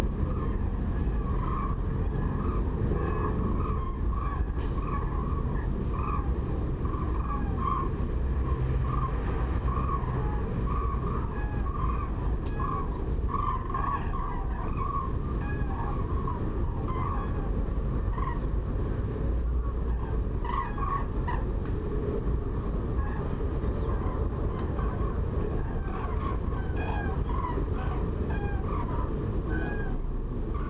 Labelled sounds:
Common Crane (Grus grus)
- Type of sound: flight call, nocturnal flight call
- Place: Neu Wulmstorf (Harburg, Niedersachsen), Germany
- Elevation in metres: 10
- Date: 2020-10-13 19:39